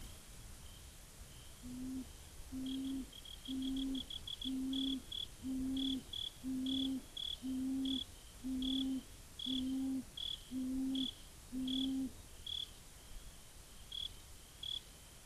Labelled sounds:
Tawny Frogmouth (Podargus strigoides)
- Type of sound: call
- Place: Margaret River, Western Australia, Australia
- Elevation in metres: 25
- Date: 2023-04-05 00:30
- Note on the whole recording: Denoised, HP + LP filters. Harmonics up to the third visible on spectrogram